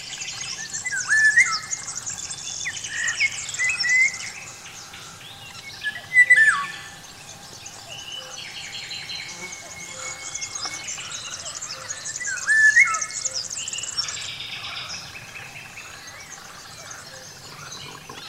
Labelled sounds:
Eurasian Golden Oriole (Oriolus oriolus)
- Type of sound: song
- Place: Prignitz (near Rühstädt), Brandenburg, Germany
- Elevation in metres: 20
- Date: 2018-05-19 21:30